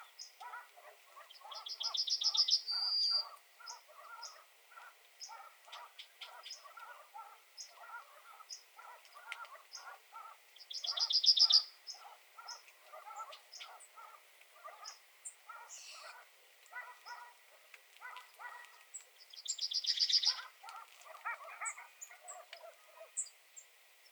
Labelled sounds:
Yellowhammer (Emberiza citrinella)
- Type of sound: song